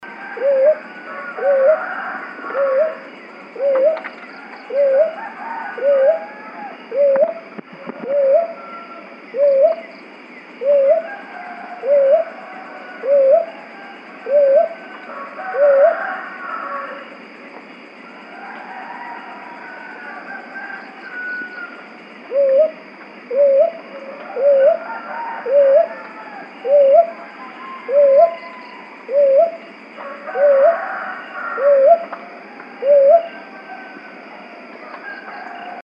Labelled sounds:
Brown Hawk-Owl (Ninox scutulata)
- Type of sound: song
- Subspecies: borneensis
- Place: Sepilok Forest Edge Resort, Sepilok, Sabah, Borneo, Malaysia
- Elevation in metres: 20
- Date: 2014-04-03 04:22
- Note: [Same individual as on XC173119?]